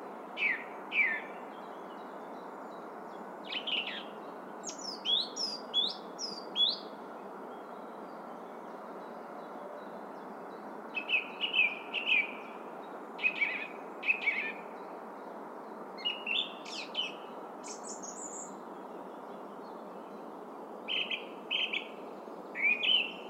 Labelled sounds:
Song Thrush (Turdus philomelos)
- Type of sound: song